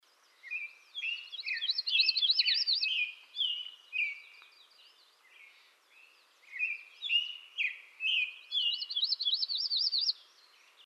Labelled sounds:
Audubon's Warbler (Setophaga auduboni)
- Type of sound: song
- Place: Heliograph Peak, Pinaleno Mtns, Graham County, Arizona, United States
- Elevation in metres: 2700
- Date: 2015-06-03 19:12